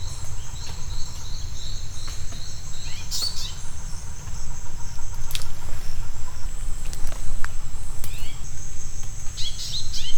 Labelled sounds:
Tawny-faced Gnatwren (Microbates cinereiventris)